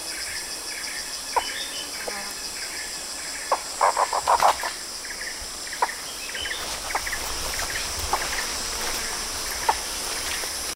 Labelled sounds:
Green-billed Malkoha (Phaenicophaeus tristis)
- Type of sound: call